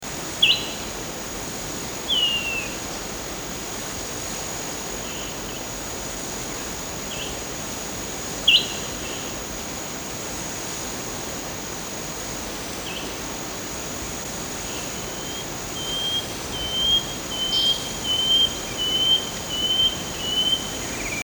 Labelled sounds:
Shining Bronze Cuckoo (Chrysococcyx lucidus)
- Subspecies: harterti
- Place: Solomon Islands Lavungu, Rennell Island, Solomon Islands
- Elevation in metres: 80